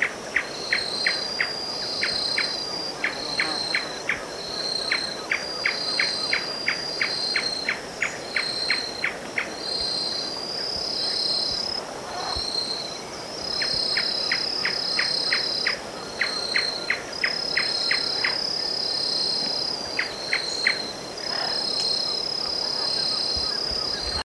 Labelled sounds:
Southern White-fringed Antwren (Formicivora grisea)